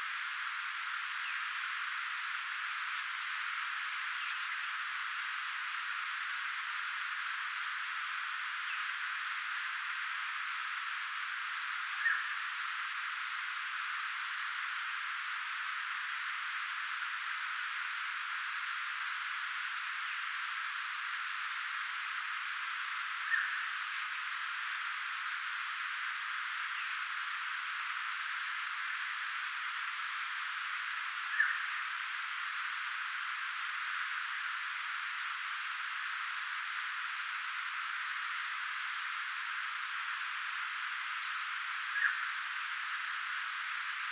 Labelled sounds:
Green-headed Oriole (Oriolus chlorocephalus)
- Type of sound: call